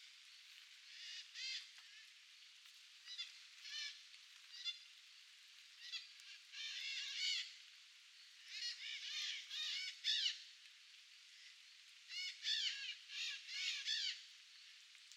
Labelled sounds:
Red-shouldered Macaw (Diopsittaca nobilis)